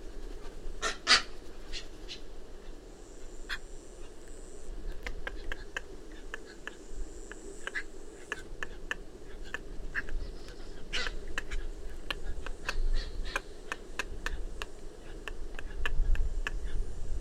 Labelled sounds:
Brown Booby (Sula leucogaster)